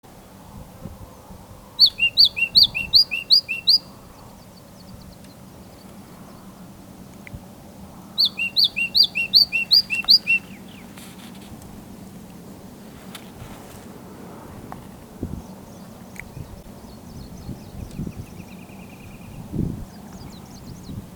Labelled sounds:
Great Tit (Parus major)
- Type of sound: song
- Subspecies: bokharensis
- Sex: male
- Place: Shieli District, Kyzylorda Province, Kazakhstan
- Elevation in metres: 140
- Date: 2014-05-02 07:00